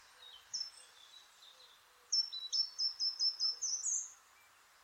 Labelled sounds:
Short-toed Treecreeper (Certhia brachydactyla)
- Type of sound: song
- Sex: male
- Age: adult
- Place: Salvador de Briteiros, Guimarães, Braga, Portugal
- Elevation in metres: 140
- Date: 2023-03-20 19:13